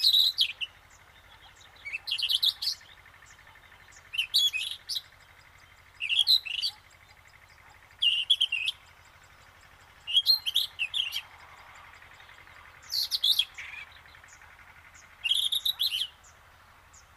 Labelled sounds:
Rufous-tailed Scrub Robin (Cercotrichas galactotes)
- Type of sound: song